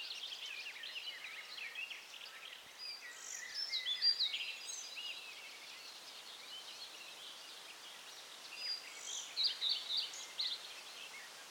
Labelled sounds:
European Pied Flycatcher (Ficedula hypoleuca)